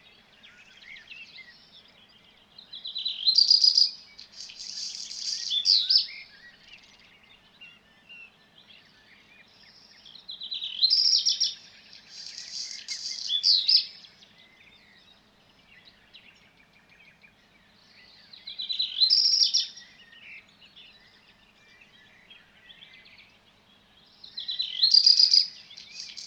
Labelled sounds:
Black Redstart (Phoenicurus ochruros)
- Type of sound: song